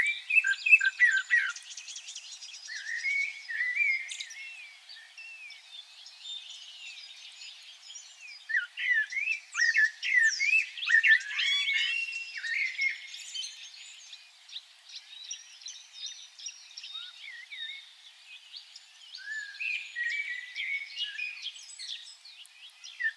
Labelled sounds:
Common Blackbird (Turdus merula)
- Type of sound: song